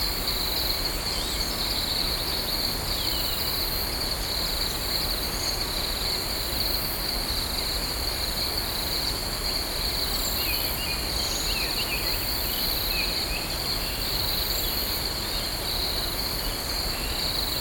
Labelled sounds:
Malagasy Palm Swift (Cypsiurus gracilis)
- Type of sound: flight call